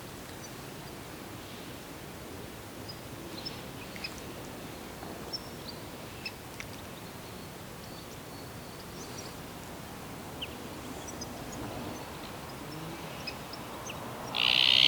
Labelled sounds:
Great Spotted Woodpecker (Dendrocopos major)
- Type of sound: call
- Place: Santa Maria, Tavira, Faro, Portugal
- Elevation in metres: 10
- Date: 2020-01-29 15:36
- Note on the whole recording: Same bird XC527782 Recorder: Zoom H1n. Windscreen: Zoom WSU-1 Editing: Audacity (High-pass filter 250Hz/6dB, sound normalized to -3dB)